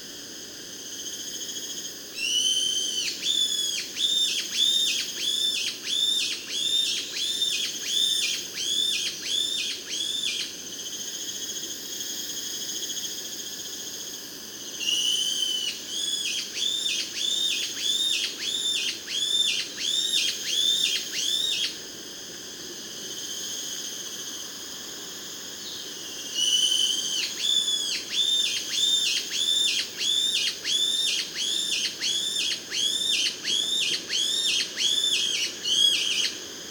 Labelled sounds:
Brown-eared Bulbul (Hypsipetes amaurotis)
- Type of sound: call